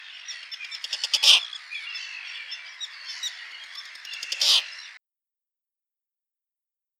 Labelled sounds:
Common Tern (Sterna hirundo)
- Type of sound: alarm call
- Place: Landkreis Vorpommern-Greifswald (near Benz), Mecklenburg-Vorpommern, Germany
- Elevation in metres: 0
- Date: 2010-06-13 12:00